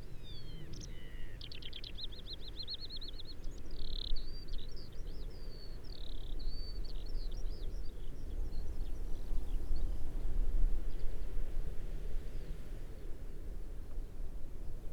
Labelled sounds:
Eurasian Skylark (Alauda arvensis)
- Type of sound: song